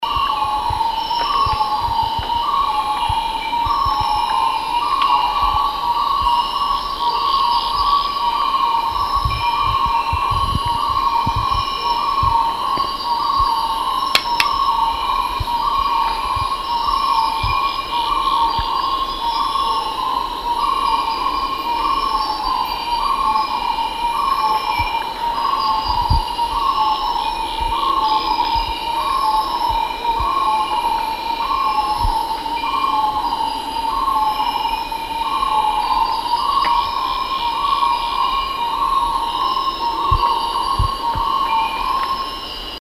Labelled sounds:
Starred Wood Quail (Odontophorus stellatus)
- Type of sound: song
- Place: Rio Purus, state of Acre, Brazil
- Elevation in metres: 100
- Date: 2007-08-18 05:00